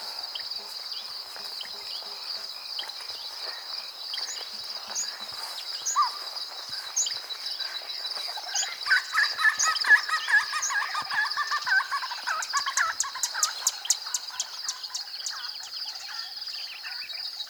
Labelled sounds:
Western Plantain-eater (Crinifer piscator)
- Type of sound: call
- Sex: male
- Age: adult
- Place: Tujereng Woodland, Gambia
- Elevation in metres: 20
- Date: 2018-10-19 09:04